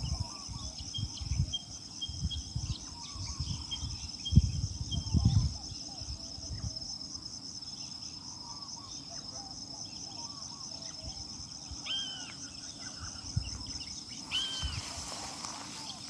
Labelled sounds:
White-browed Crake (Poliolimnas cinereus)
- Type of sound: call